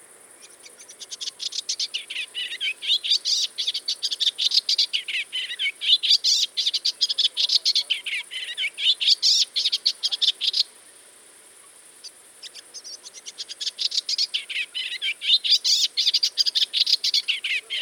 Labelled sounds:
Eastern Olivaceous Warbler (Iduna pallida)
- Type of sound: song